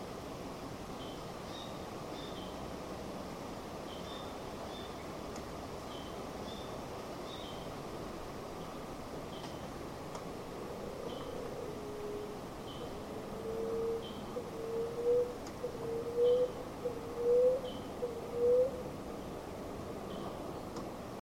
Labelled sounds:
Pacific Emerald Dove (Chalcophaps longirostris)
- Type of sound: call